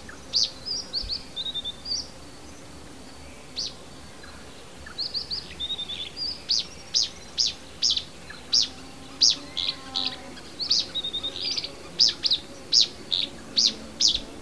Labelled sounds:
Pale-breasted Spinetail (Synallaxis albescens)
- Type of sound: song